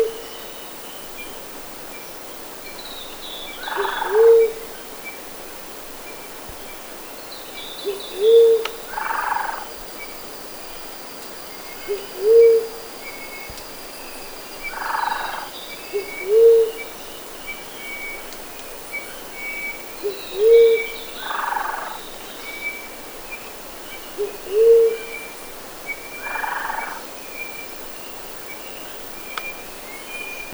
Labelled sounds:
Moustached Kingfisher (Actenoides bougainvillei)
- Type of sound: call